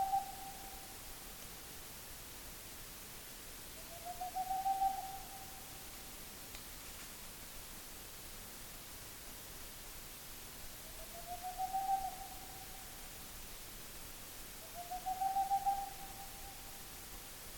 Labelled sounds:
Boreal Owl (Aegolius funereus)
- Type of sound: song